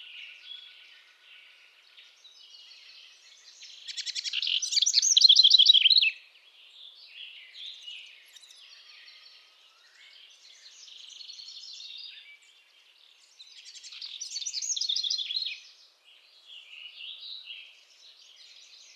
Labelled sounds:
House Wren (Troglodytes aedon)
- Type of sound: song